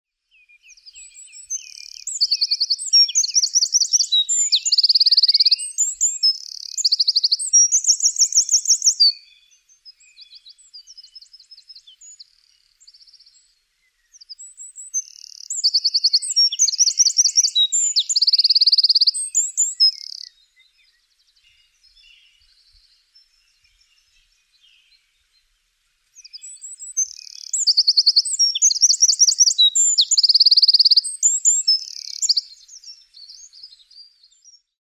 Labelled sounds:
Eurasian Wren (Troglodytes troglodytes)
- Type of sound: song
- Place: Kindrogan Field Centre, Enochdhu, United Kingdom
- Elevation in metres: 260
- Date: 2017-06-13 12:17
- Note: Territorial song from a large clear-felled Sitka Spruce forestry, in a naturally regenerating area dominated by Picea, Betula, Juncus, and Rubus idaeus, bordering restock. The first stophe is ~8 seconds in length